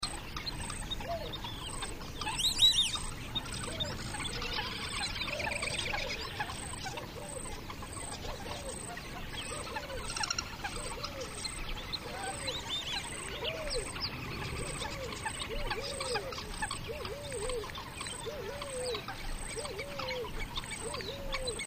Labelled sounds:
Mourning Collared Dove (Streptopelia decipiens)
- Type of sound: call
- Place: Mashatu Game Reserve, Botswana
- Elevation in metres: 588
- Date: 2009-02-17 06:30